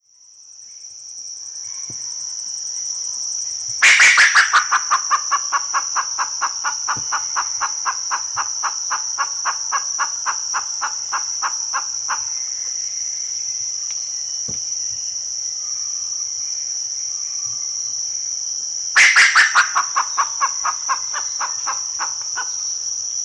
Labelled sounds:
Malayan Peacock-Pheasant (Polyplectron malacense)
- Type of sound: call
- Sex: male
- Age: adult
- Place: Krau Wildlife Reserve, Malaysia
- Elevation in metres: 240
- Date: 2019-12-23 09:00